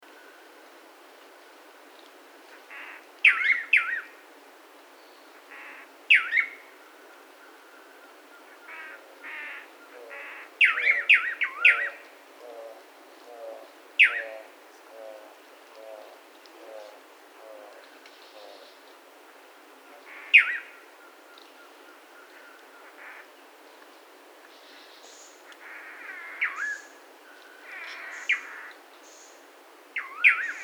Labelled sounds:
Blue Manakin (Chiroxiphia caudata)
- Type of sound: Lekking display
- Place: Rebio Tinguá, Nova Iguaçu, RJ, Brazil
- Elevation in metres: 900
- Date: 2017-07-17 12:30
- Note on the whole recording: Six males in sexual display to one female on the bushes next to ground